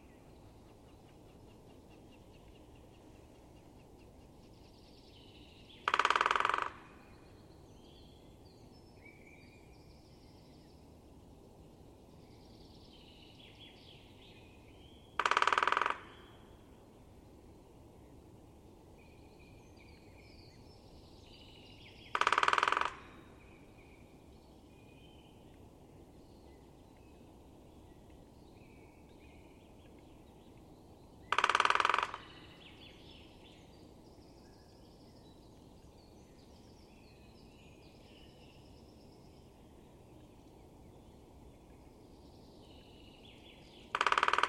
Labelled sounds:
Great Spotted Woodpecker (Dendrocopos major)
- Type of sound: drumming